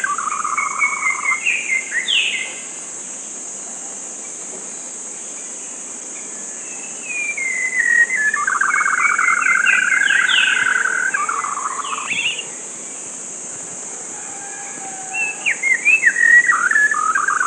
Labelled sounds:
White-browed Shama (Copsychus luzoniensis)
- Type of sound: song